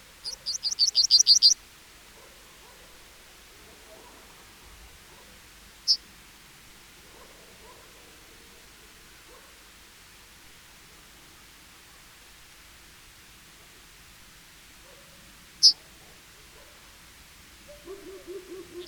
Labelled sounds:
Yellowhammer (Emberiza citrinella)